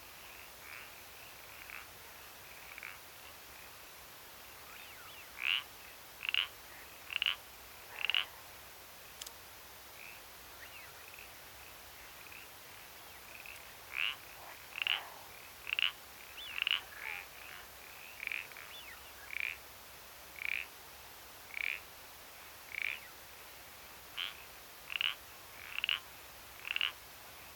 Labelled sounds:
Iberian parsley frog (Pelodytes ibericus)
- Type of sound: advertisement call